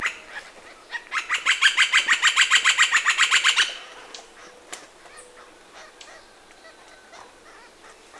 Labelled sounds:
Hispaniolan Woodpecker (Melanerpes striatus)
- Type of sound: call
- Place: Zapotén, Independencia, Dominican Republic
- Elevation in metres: 1400
- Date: 2012-03-19